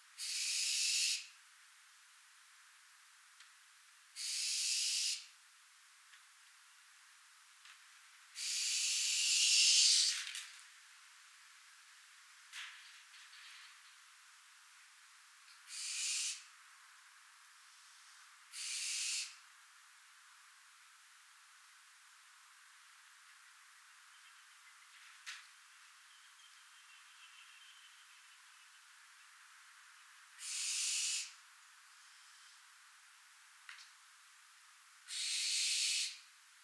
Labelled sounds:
Western Barn Owl (Tyto alba)